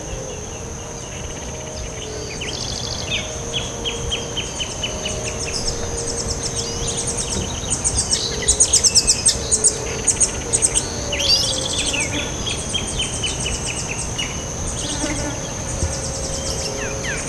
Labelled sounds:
Hooded Siskin (Spinus magellanicus)
- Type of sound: begging call, song
- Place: Victoria, Entre Ríos, Argentina
- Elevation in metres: 10
- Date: 2020-11-25 17:00
- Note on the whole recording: Grabado en un montesito de Sauces criollos (Salix humboldtiana) a orillas del Paraná Viejo, a dos kilómetros del puente Rosario-Victoria. Es preciosa la diversidad de especies que acontecen en estos bosques con poca diversidad floral pero con una gran diversidad de invertebrados durante la estación húmeda del Delta del Rio Paraná